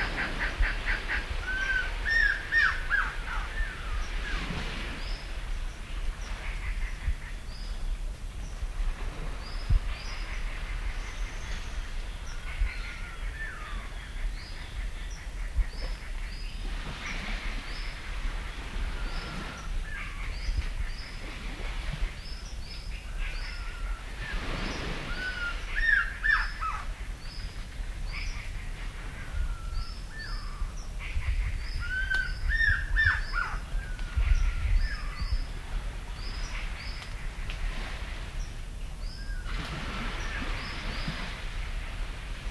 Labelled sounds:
Stork-billed Kingfisher (Pelargopsis capensis)
- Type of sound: call